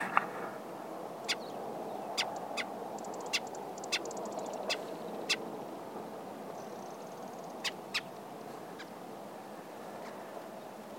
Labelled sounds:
White-browed Sparrow-Weaver (Plocepasser mahali)
- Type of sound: call
- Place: Wolmaransstad, Southern DC, North West, South Africa
- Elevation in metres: 1400
- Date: 2018-06-12 07:00
- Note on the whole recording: A bird chatting away as it searches for seeds on the ground